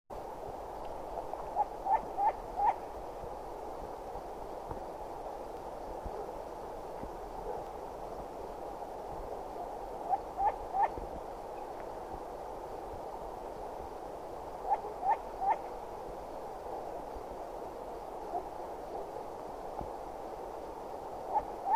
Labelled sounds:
Long-eared Owl (Asio otus)
- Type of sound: call
- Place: corredor verde del guadiamar, sevilla, andalucía, Spain
- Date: 2015-05-23